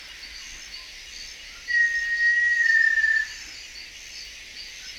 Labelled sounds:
Little Tinamou (Crypturellus soui)
- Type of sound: song
- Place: Palestina, Baures, Itenez, Beni Department, Bolivia
- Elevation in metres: 170
- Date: 2020-10-31 18:01